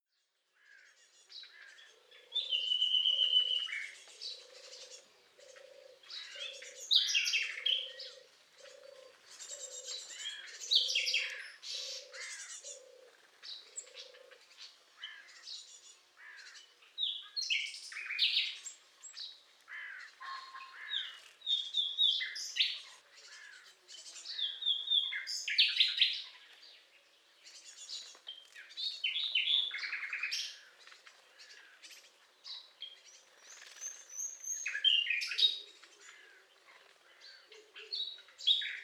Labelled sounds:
Common Nightingale (Luscinia megarhynchos)
- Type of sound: song
- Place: Tiszaroff, Tiszafüred District, Jász-Nagykun-Szolnok, Hungary
- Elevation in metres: 90
- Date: 2021-07-04 5:52